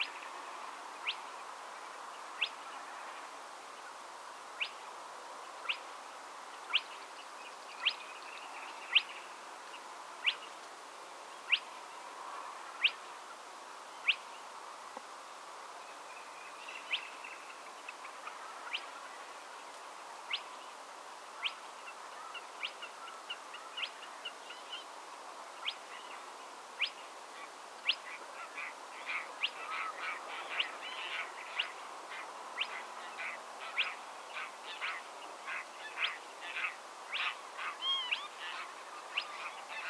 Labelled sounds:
Spotted Crake (Porzana porzana)
- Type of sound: song
- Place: Hammarö Municipality, Värmlands län, Sweden
- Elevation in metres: 50
- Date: 2021-05-13 22:39